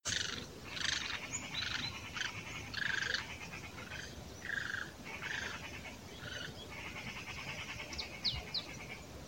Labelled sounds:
Great Egret (Ardea alba)
- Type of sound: alarm call, flight call
- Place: Gornja Bebrina, Općina Klakar, Brodsko-posavska županija, Croatia
- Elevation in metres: 90
- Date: 2021-09-10 08:00